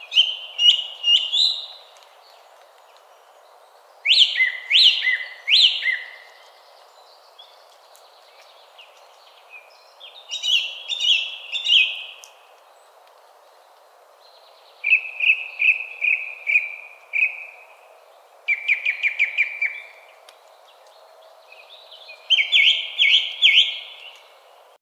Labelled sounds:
Song Thrush (Turdus philomelos)
- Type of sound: song